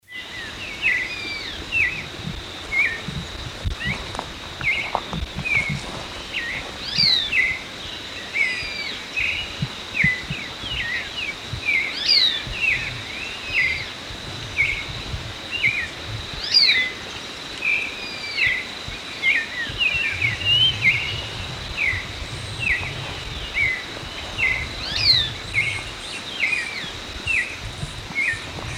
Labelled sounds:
Maranon Spinetail (Synallaxis maranonica)
- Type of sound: call
- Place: Zamora-Chinchipe: near Balsas, Ecuador
- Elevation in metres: 830
- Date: 2003-01-06 12:15